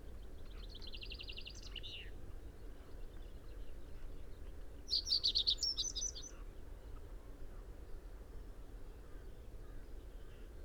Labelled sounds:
Common Reed Bunting (Emberiza schoeniclus)
- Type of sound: song